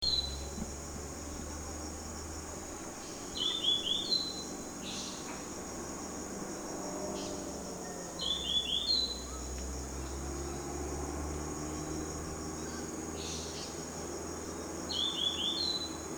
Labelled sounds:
Grey-headed Canary-flycatcher (Culicicapa ceylonensis)
- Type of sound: song
- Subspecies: connectens
- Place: Km 70, Lewa-Waikabubak Hwy, Sumba, Indonesia
- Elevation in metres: 450
- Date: 2011-11-30 10:00